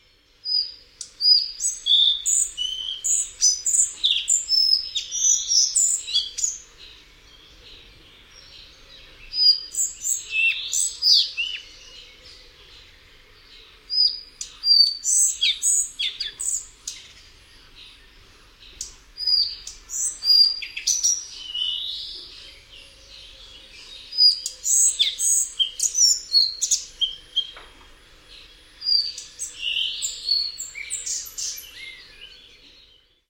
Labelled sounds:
Collared Flycatcher (Ficedula albicollis)
- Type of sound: song
- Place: Białowieża, Podlaskie Voivodeship, Poland
- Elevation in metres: 150
- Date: 2011-05-22 07:00